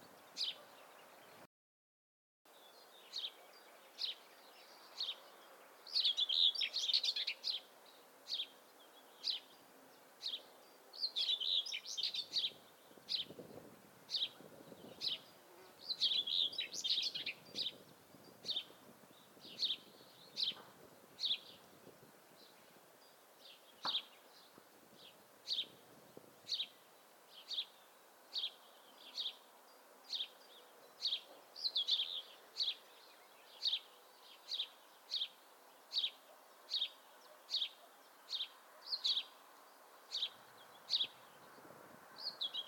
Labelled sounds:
Common Whitethroat (Curruca communis)
- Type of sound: song